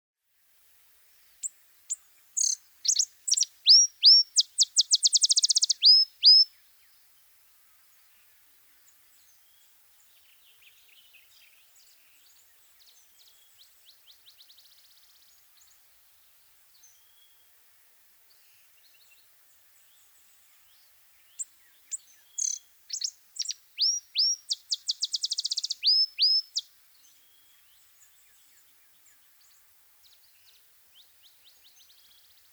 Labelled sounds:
Botteri's Sparrow (Peucaea botterii)
- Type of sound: call, song
- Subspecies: arizonae
- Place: Box Canyon Rd, near Madera Canyon, Arizona, United States
- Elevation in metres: 1300
- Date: 2012-07-24 17:05